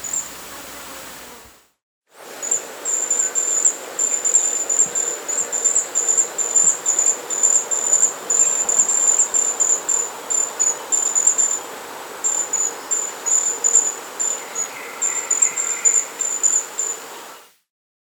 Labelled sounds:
Papuan Dwarf Kingfisher (Ceyx solitarius)